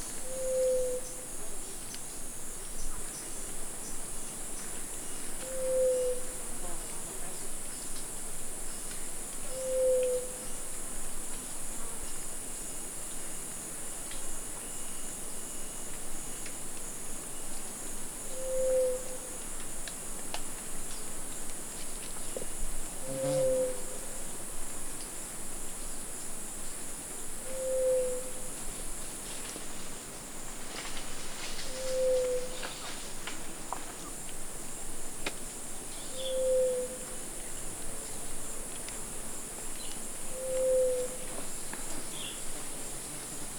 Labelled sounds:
Grey-fronted Dove (Leptotila rufaxilla)
- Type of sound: song
- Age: adult
- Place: Bosque de los Carpinteros - San Jorge/Morelia, Caquetá, Colombia
- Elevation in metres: 260
- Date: 2023-08-13 09:00